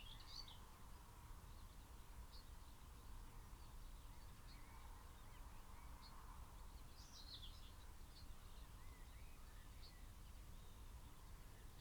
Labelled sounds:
Common Whitethroat (Curruca communis)
- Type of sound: song